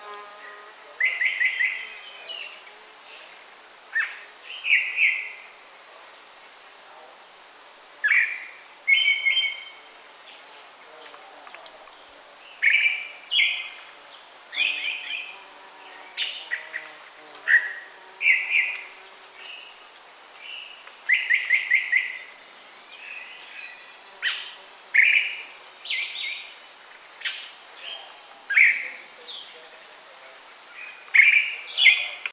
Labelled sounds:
Black Thrush (Turdus infuscatus)
- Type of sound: song